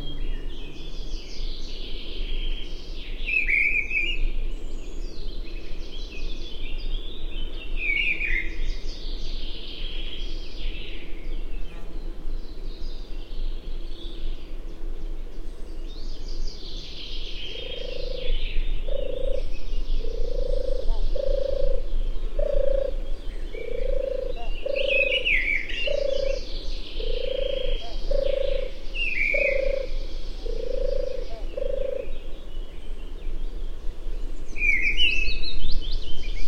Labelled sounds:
Mistle Thrush (Turdus viscivorus)
- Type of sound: song